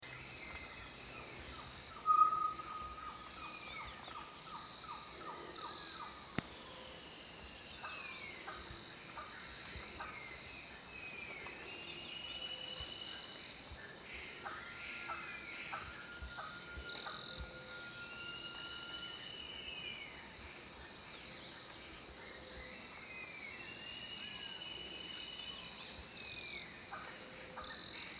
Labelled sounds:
Grey Tinamou (Tinamus tao)
- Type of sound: song
- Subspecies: tao
- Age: adult, uncertain
- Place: Parauapebas, Pará, Brazil
- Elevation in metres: 500
- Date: 2020-10-13 06:30